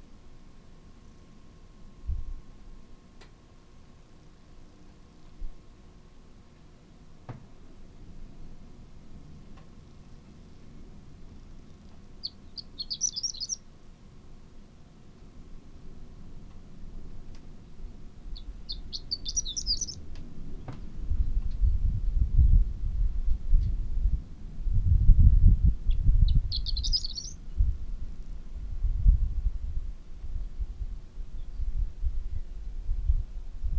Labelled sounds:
Horned Lark (Eremophila alpestris)
- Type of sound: song